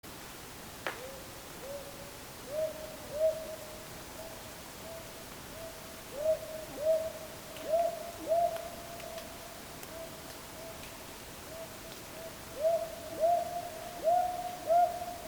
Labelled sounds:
Northern Boobook (Ninox japonica)
- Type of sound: song
- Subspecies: florensis
- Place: Linevichi, gorod Ussuriysk, Primorskiy kray, Russian Federation
- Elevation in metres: 120
- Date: 2015-06-20 02:30